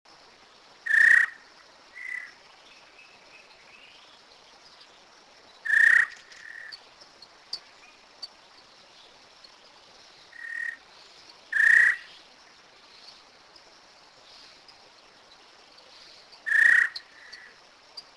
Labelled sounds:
Lesser Ground Cuckoo (Morococcyx erythropygus)
- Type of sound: call, song
- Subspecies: mexicanus
- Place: Tecuitata (pueblo), Nayarit, Mexico
- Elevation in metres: 380
- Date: 2014-06-22 10:30